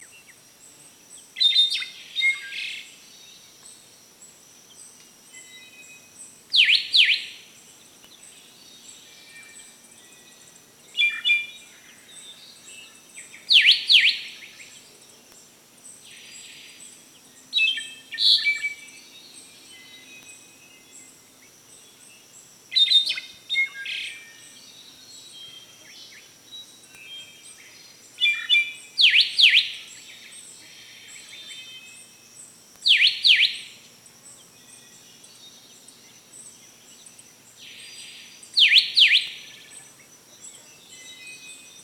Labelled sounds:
Slate-colored Solitaire (Myadestes unicolor)
- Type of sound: song
- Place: Valle Nacional road, Oaxaca, Mexico
- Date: 2003-04-16 17:15
- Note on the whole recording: ID certainty 100%. (Archiv. tape 168 side B track 35 seq. A)